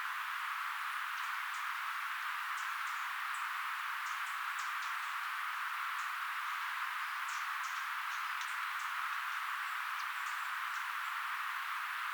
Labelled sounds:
Ashy-throated Bush Tanager (Chlorospingus canigularis)
- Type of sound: song